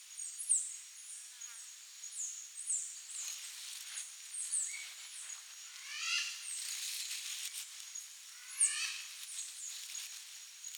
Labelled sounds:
Black-billed Amazon (Amazona agilis)
- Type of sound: call